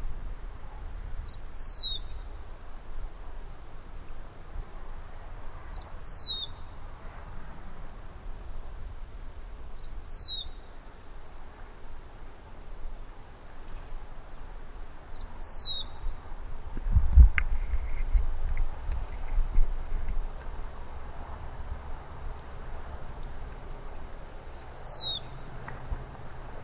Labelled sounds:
Streaked Scrub Warbler (Scotocerca inquieta)
- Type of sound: song